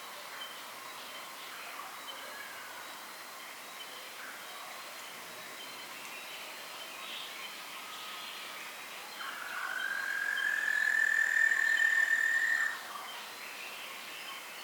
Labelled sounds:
Scaly-throated Honeyguide (Indicator variegatus)
- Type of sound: song